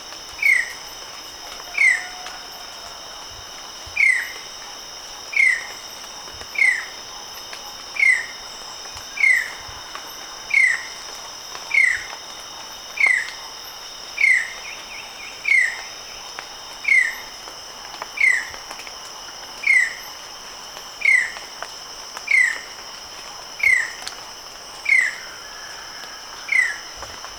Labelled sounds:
Hombron's Kingfisher (Actenoides hombroni)
- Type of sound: call